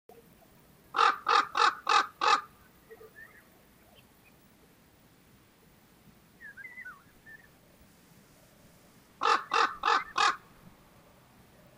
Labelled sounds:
Northern Raven (Corvus corax)
- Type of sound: call
- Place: Oder-Spree (near Tauche), Brandenburg, Germany
- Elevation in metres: 70
- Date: 2016-07-23 06:45